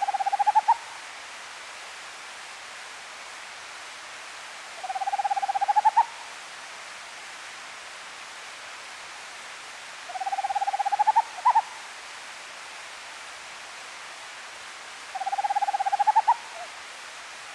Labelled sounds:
Tropical Screech Owl (Megascops choliba)
- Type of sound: song